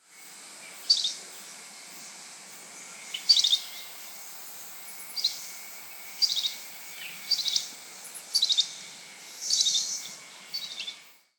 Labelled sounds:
Crimson Finch (Neochmia phaeton)
- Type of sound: call
- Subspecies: phaeton
- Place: Cattana Wetlands, Queensland, Australia
- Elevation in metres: 10
- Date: 2017-01-22 08:00